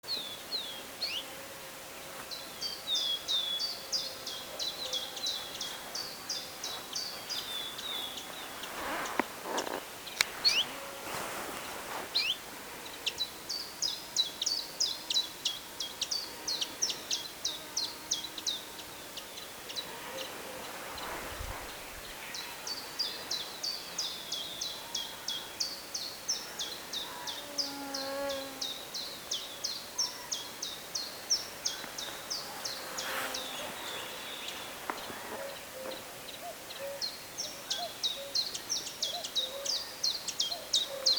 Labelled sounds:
Common Chiffchaff (Phylloscopus collybita)
- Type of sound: song
- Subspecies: abietinus
- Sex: male
- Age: adult
- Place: Malyi Ermuchash, Kilemarskiy Rayon, Mari El Republic, Russian Federation
- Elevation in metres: 90
- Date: 2023-06-26 05:00